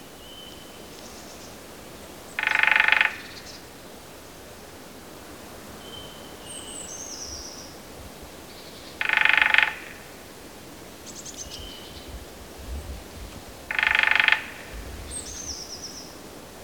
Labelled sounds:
Lesser Spotted Woodpecker (Dryobates minor)
- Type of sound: drumming